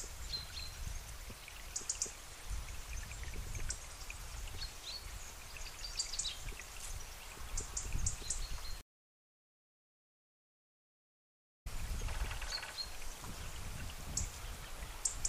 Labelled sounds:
Lesser Spotted Woodpecker (Dryobates minor)